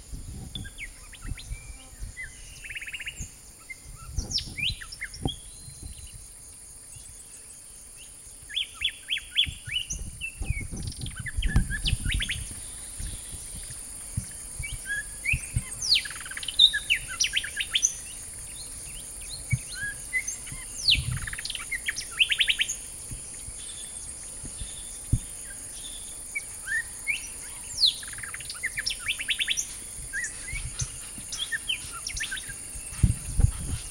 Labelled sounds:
Sinaloa Wren (Thryophilus sinaloa)
- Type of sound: song